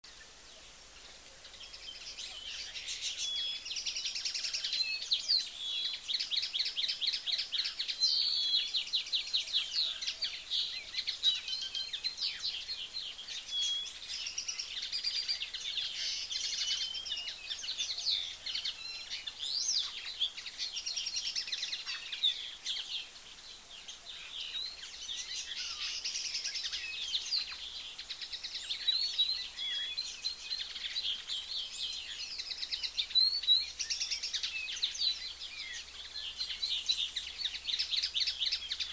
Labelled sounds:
Common Linnet (Linaria cannabina)
- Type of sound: call, flight call, song
- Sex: female, male
- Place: arroyo algarbe, hinojos, huelva, andalucía, Spain
- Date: 2016-01-26
- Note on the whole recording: Parte 4 de 6. Songscape de pardillo. Este audio está tomado a lo largo de la tarde cuando estos sociables pájaros van a las espesas orillas de un pequeño arroyo con algo de agua a beber, bañarse, socializar y descansar. Las orillas están jalonadas de algunos grupos de álamos y de espesas zarzas tupidas. En klos alrededores un olivar adehesado y un campo de trigo